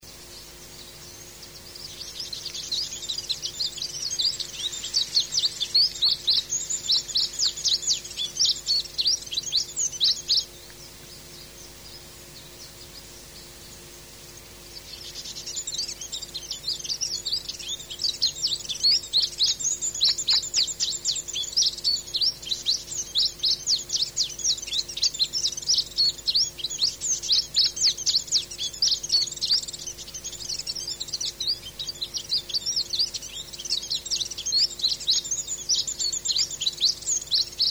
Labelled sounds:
Citrine Warbler (Myiothlypis luteoviridis)
- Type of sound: song, male song female chatter
- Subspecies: striaticeps
- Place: Peru Huánuco: Carpish Tunnel, Peru
- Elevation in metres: 2760
- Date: 1983-08-06